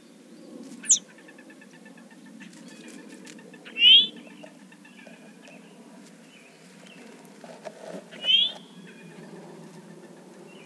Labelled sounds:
Eastern Towhee (Pipilo erythrophthalmus)